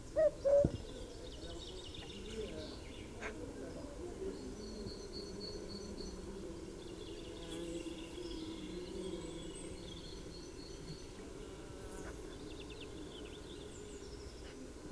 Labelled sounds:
Common Cuckoo (Cuculus canorus)
- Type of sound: flight call, song
- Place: Raizeux, Yvelines, Île-de-France, France
- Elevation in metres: 130
- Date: 2022-04-21 19:30